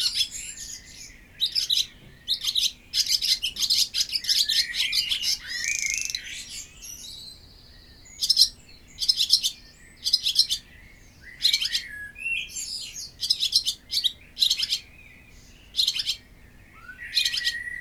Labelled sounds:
Barn Swallow (Hirundo rustica)
- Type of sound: song